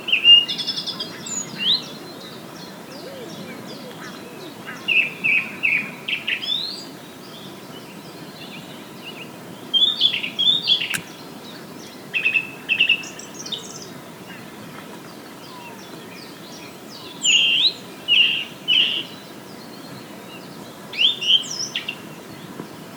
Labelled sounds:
Song Thrush (Turdus philomelos)
- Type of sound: song